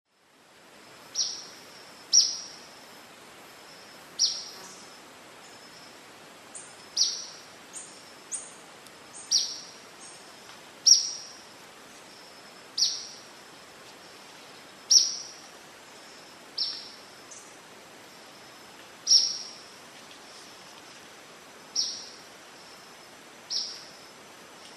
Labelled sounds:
Ornate Flycatcher (Myiotriccus ornatus)
- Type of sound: call
- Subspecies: phoenicurus
- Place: Bosque Protector Colonso, Tena, Napo, Ecuador
- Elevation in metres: 1100
- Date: 2011-12-12 09:00